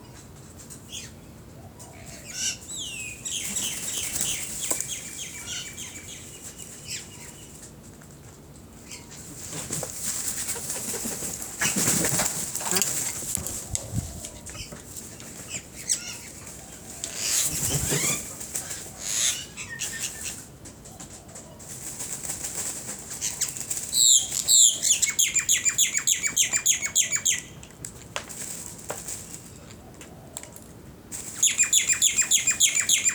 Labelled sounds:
Common Myna (Acridotheres tristis)
- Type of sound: song